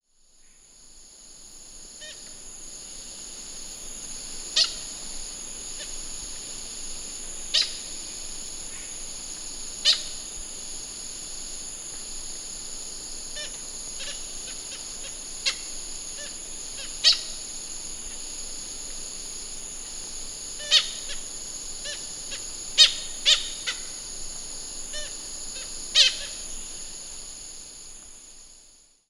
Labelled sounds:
Mindanao Hornbill (Penelopides affinis)
- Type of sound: song
- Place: PICOP, Philippines
- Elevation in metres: 150